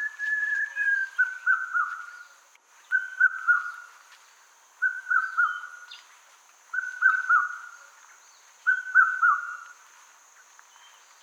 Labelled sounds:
Red-chested Cuckoo (Cuculus solitarius)
- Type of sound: song